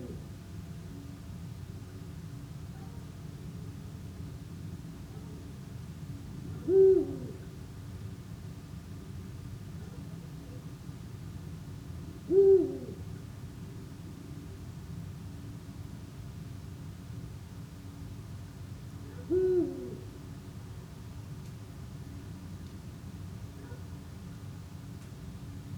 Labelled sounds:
Eurasian Eagle-Owl (Bubo bubo)